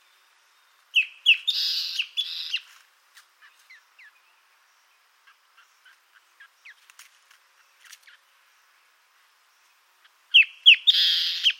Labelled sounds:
Santa Marta Antbird (Drymophila hellmayri)
- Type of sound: song
- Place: Ciénaga, Magdalena, Colombia
- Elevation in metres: 1900
- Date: 2016-12-20 11:30